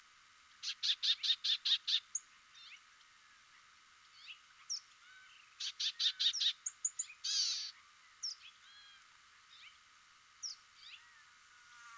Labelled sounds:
Black-tailed Gnatcatcher (Polioptila melanura)
- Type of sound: song
- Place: Mesa, Maricopa County, Arizona, United States
- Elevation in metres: 600
- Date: 2015-04-20 05:44
- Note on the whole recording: Unfortunately microphone noise in track. Recorded with Sennheiser ME64 /K6 microphone on a Olympus LS-14 recorder. Modifications: Removed Frequency Band 0 to 1200. Same individual as XC253889 & XC278949